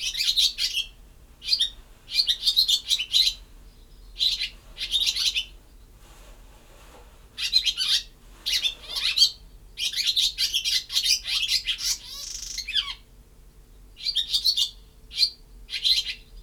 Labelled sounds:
Barn Swallow (Hirundo rustica)
- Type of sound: call